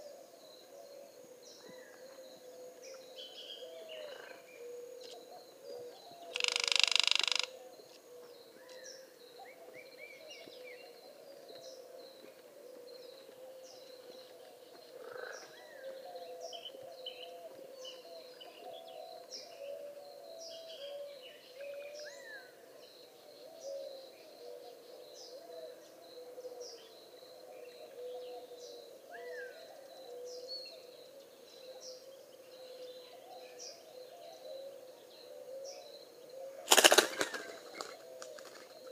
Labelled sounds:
Ladder-backed Woodpecker (Dryobates scalaris)